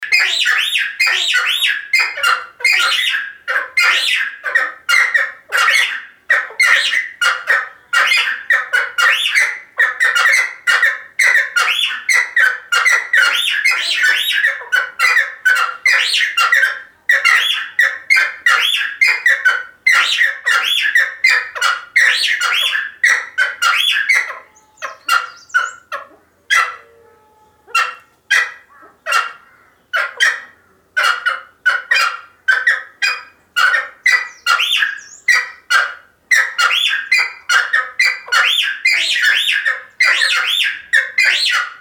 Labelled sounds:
Cheer Pheasant (Catreus wallichii)
- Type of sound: call
- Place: Nainital Zoo, India
- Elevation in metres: 1400
- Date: 2013-02-11 10:30
- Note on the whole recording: Call was recorded in Nainital Zoo